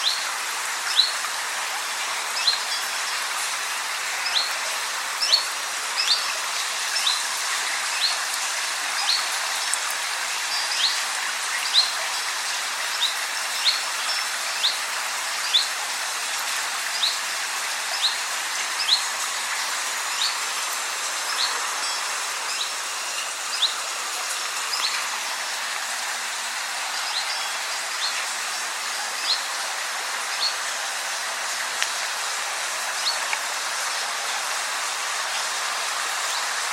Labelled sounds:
Common Chiffchaff (Phylloscopus collybita)
- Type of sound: call
- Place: Briteiros (Santo Estêvão), Guimarães, Braga, Portugal
- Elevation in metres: 130
- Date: 2022-11-01 11:07